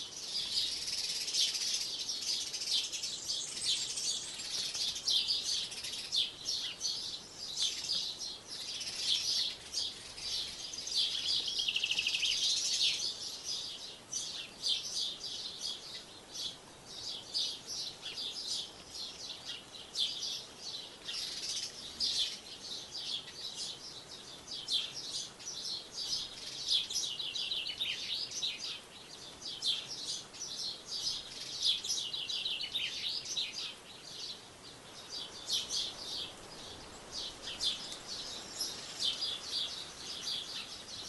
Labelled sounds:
House Sparrow (Passer domesticus)